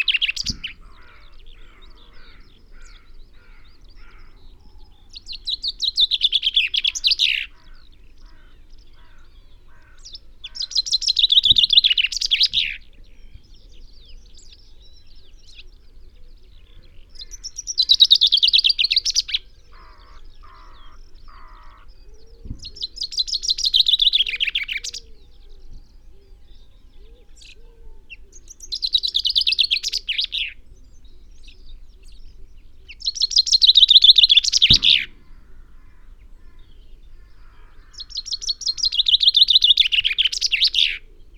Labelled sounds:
Common Chaffinch (Fringilla coelebs)
- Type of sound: song